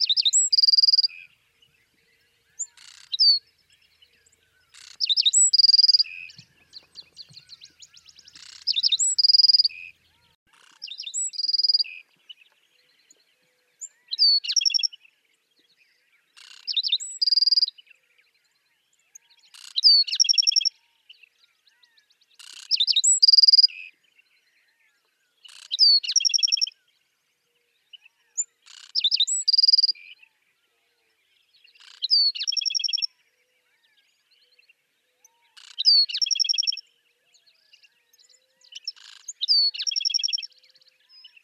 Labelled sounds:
Black-throated Sparrow (Amphispiza bilineata)
- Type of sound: dawn song